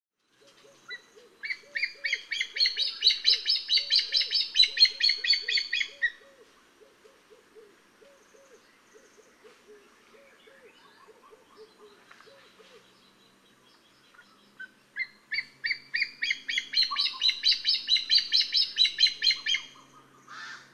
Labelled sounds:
African Pied Hornbill (Lophoceros fasciatus)
- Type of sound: call
- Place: Abuko Nature Reserve, Gambia
- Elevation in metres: 10
- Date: 2018-06-19 11:00